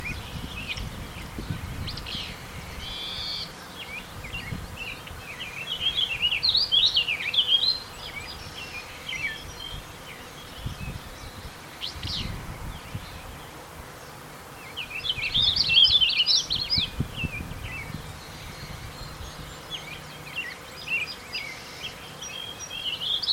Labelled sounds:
Warbling Vireo (Vireo gilvus)
- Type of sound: call, song
- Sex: male
- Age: adult
- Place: Ross Township (near Ross), Butler County, Ohio, United States
- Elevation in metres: 180
- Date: 2023-05-09 09:32
- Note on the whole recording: Bird singing from willows at edge of small pond with marsh vegetation at edge of medium tall grass field